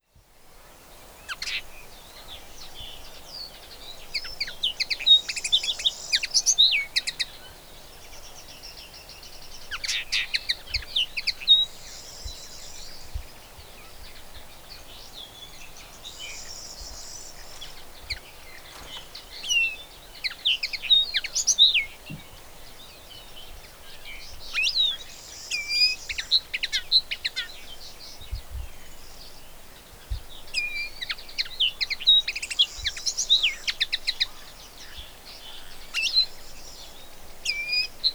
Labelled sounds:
Common Linnet (Linaria cannabina)
- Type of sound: song
- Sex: male
- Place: Valencia de Don Juan (near Matadeón de los Oteros), León, Castilla y León, Spain
- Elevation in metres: 850
- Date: 2024-02-16 12:30
- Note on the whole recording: Two males singing at the same time